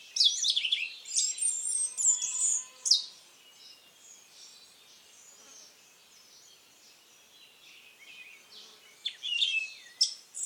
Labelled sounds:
Andean Slaty Thrush (Turdus nigriceps)
- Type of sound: call